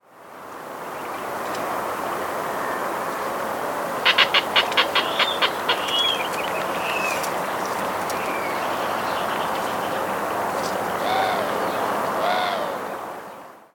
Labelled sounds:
Little Bittern (Ixobrychus minutus)
- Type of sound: call
- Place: Eilat, Lake Anita, Israel
- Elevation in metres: 10
- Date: 2022-03-25 09:30